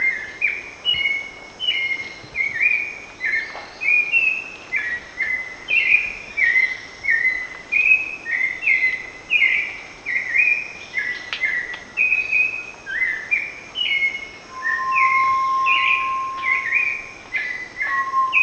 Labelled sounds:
Hauxwell's Thrush (Turdus hauxwelli)
- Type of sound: song
- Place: Madre de Dios, CICRA-Los Amigos Research Station, Peru
- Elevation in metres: 280
- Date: 2010-08-20
- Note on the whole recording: canopy of lowland tropical forest; Field Number: JRS 053